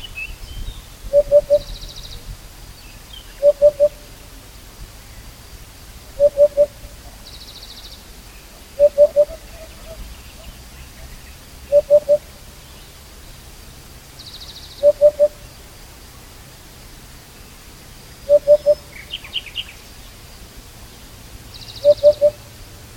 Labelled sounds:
Eurasian Hoopoe (Upupa epops)
- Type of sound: song